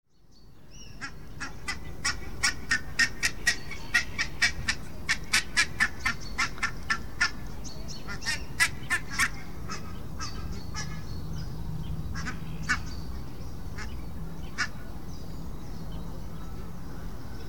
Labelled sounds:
Barnacle Goose (Branta leucopsis)
- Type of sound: call
- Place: Mustikkamaa, Helsinki, Uusimaa, Finland
- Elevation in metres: 20
- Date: 2014-04-20 10:25